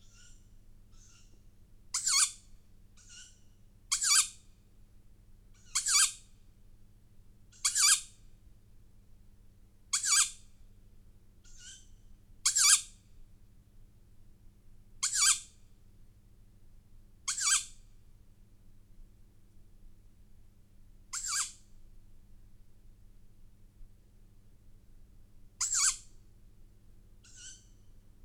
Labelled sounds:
Tawny Owl (Strix aluco)
- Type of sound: call